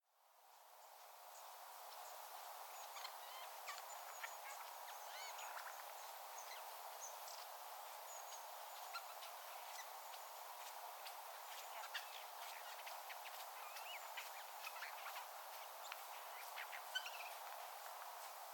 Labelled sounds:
Eurasian Jay (Garrulus glandarius)
- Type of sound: imitation, subsong, mimicry/imitation
- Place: Solna, Sundbyberg Municipality, Stockholms län, Sweden
- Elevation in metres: 10
- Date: 2021-02-03 11:30